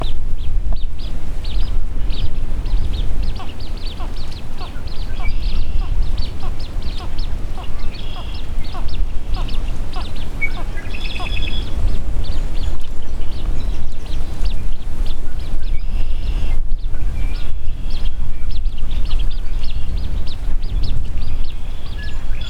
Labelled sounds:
Blue-winged Teal (Spatula discors)
- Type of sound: call
- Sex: female, male
- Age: adult
- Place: Ogontz Bay Boat Launch, Delta County, Michigan, United States
- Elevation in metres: 180
- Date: 2023-04-25 10:30
- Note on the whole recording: Unmodified recording of 12-15 Blue-winged Teals of both sexes swimming among cattail islands making courtship calls. They seemed to be segregated into two flocks. Both sexes were very vocal but seemed to engage in less posturing than other duck species--they were simply swimming as they called. A female Long Call can be heard at 22 seconds. Male Pseeps are continuous throughout the recording. One of the flocks flew a short distance when recordist spoke; the other flock continued swimming and calling. Temp. around 34 degrees, and it snowed briefly, and then the sun came out again. North wind